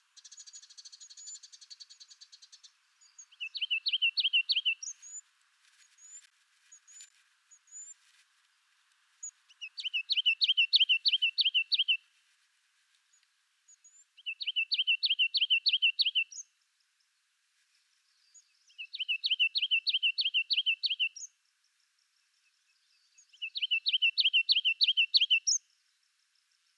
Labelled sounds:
Ruby-crowned Kinglet (Corthylio calendula)
- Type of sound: song